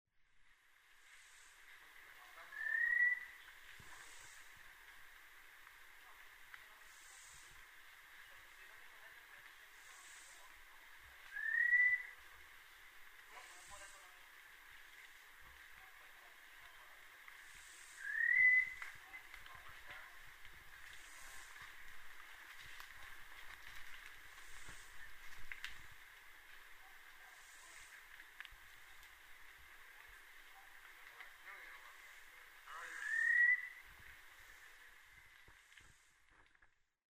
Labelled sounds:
Ruddy-capped Nightingale-Thrush (Catharus frantzii)
- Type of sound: call
- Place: Juayua, Sonsonate, El Salvador
- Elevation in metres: 1800
- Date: 2016-06-27 14:00